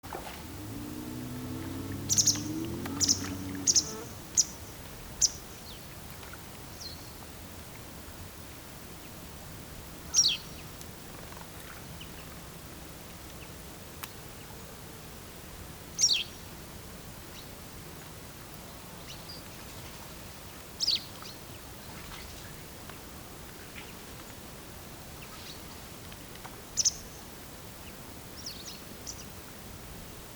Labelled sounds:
White Wagtail (Motacilla alba)
- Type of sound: flight call
- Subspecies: alba
- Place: Yurinskiy Rayon, Mari El Republic, Russian Federation
- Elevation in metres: 70
- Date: 2019-08-21 10:30